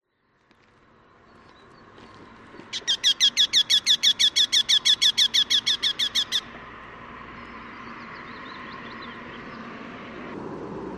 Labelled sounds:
Eurasian Wryneck (Jynx torquilla)
- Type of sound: song
- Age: adult
- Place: F 4 Frösön, Östersund Municipality, Jämtlands län, Sweden
- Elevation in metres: 400
- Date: 2020-06-18 08:30